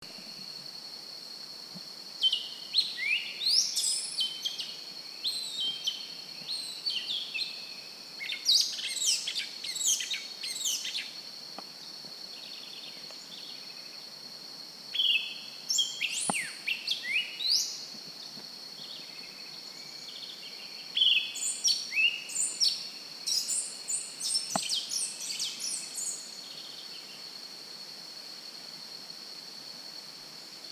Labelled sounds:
Yellow-legged Thrush (Turdus flavipes)
- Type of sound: song
- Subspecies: flavipes
- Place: São Miguel Arcanjo, São Paulo, Brazil
- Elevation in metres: 800
- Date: 2014-10-17 08:00
- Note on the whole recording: FCF01361 - Fonoteca Casa da Floresta